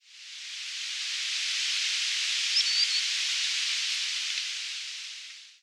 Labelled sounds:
Common Sandpiper (Actitis hypoleucos)
- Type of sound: flight call
- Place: Gmina Ustrzyki Dolne (near Brzegi Dolne), bieszczadzki, Województwo podkarpackie, Poland
- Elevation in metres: 440
- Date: 2019-07-28 03:45
- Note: Recorded at night, high and low pass filters, ZOOM H1